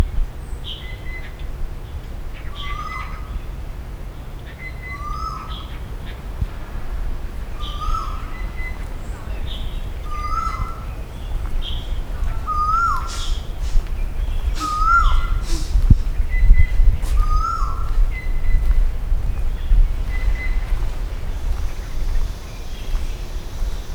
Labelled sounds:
Chestnut-winged Cuckoo (Clamator coromandus)
- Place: 東引苗圃, Taiwan
- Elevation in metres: 0
- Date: 2024-04-25 07:02